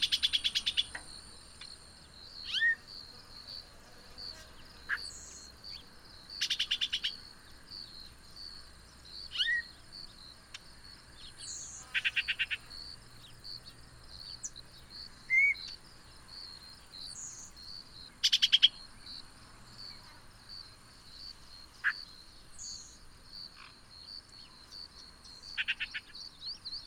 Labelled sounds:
Yellow-breasted Chat (Icteria virens)
- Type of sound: song
- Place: Privanzas Los Mochis Ahome, Sinaloa, Mexico
- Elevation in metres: 10
- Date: 2019-07-31 07:30